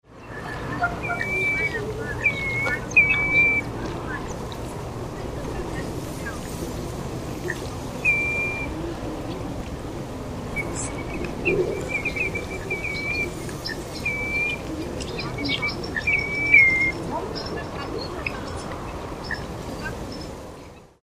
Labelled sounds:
Common Redshank (Tringa totanus)
- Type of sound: call
- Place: Venezia, Città Metropolitana di Venezia, Veneto, Italy
- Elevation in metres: 0
- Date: 2018-06-23 15:40